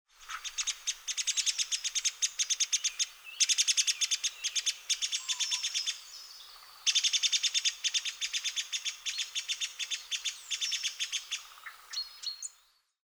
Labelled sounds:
Song Thrush (Turdus philomelos)
- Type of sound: alarm call, hawk alarm
- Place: Northaw, Herts, United Kingdom
- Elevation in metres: 120
- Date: 2013-03-31 09:05